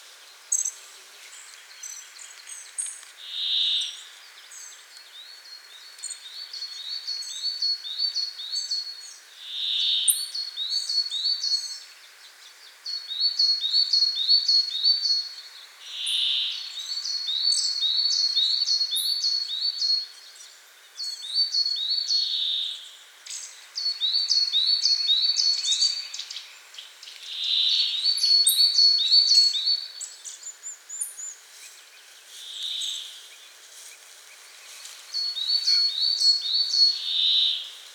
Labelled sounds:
Dark-sided Flycatcher (Muscicapa sibirica)
- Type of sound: call
- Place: Murino, Slyudyansky District, Irkutskaya oblast', Russian Federation
- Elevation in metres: 460
- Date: 2019-06-19 14:00